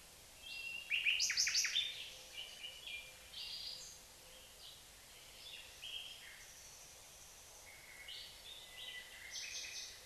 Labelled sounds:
Common Nightingale (Luscinia megarhynchos)
- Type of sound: song